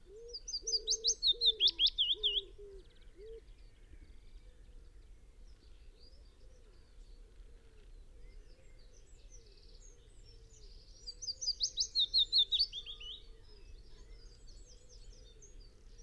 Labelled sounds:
Willow Warbler (Phylloscopus trochilus)
- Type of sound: song